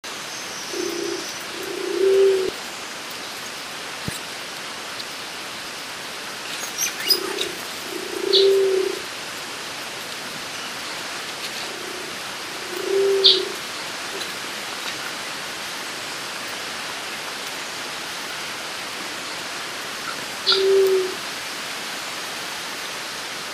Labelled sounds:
Grey-fronted Dove (Leptotila rufaxilla)
- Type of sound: song
- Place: Trilha dos Tucanos, Tapirai, São Paulo, Brazil
- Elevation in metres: 750
- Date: 2018-09-08 11:55